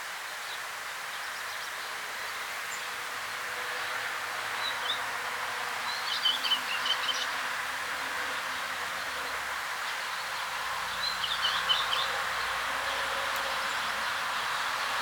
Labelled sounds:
Common Redstart (Phoenicurus phoenicurus)
- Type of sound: song